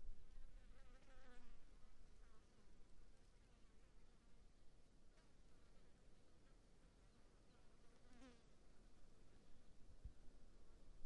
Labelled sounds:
Pharaoh Eagle-Owl (Bubo ascalaphus)
- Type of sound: song